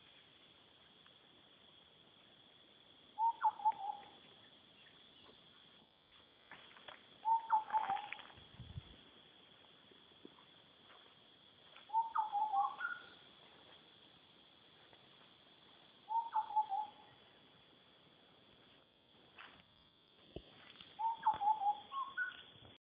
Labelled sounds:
Indian Scimitar Babbler (Pomatorhinus horsfieldii)
- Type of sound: call